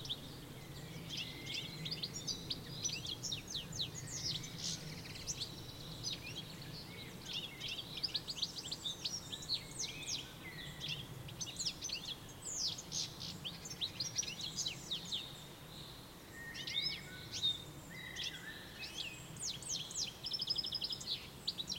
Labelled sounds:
European Goldfinch (Carduelis carduelis)
- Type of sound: song